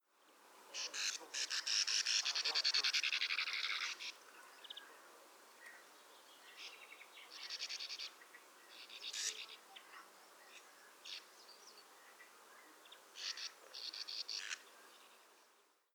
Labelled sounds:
Sand Martin (Riparia riparia)
- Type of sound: call
- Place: Werkendam, Werkendam, Noord-Brabant, Netherlands
- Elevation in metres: 0
- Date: 2017-06-18 13:00
- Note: nabij nestwand met ca 110 nesten